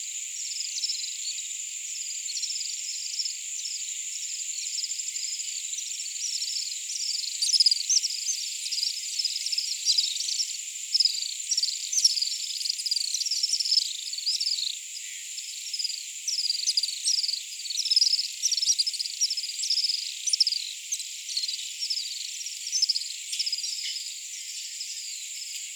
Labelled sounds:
Little Swift (Apus affinis)
- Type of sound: call
- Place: Research Flats on campus, University of Dar es salaam, Tanzania
- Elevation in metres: 100
- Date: 2018-10-27 18:35
- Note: Volume increase and high pass filter applied using Audacity. A flock of birds circling and possible feeding above - in a rather tight flock